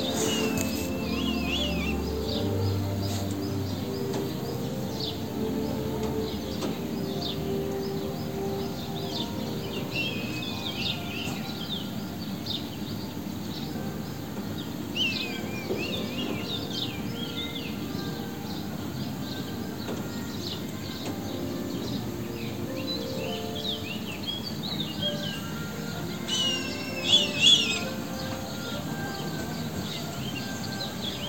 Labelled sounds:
Red Kite (Milvus milvus)
- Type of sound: song